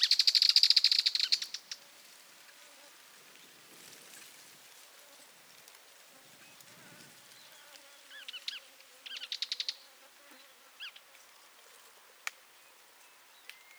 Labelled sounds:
Great Spinetail (Synallaxis hypochondriaca)
- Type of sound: song